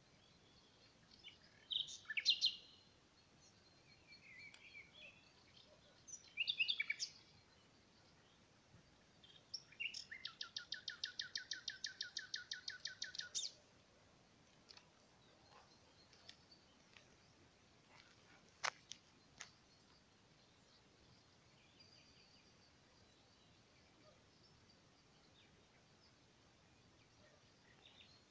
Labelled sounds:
Common Nightingale (Luscinia megarhynchos)
- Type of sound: song